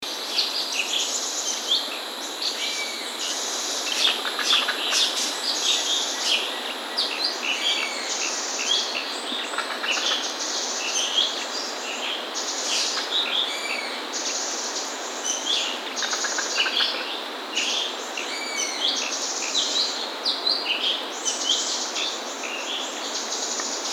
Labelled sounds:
Ashy Drongo (Dicrurus leucophaeus)
- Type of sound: song
- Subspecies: leucophaeus
- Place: Gunung Halimun National Park, Java, Indonesia
- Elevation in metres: 1000
- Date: 2012-11-03 08:30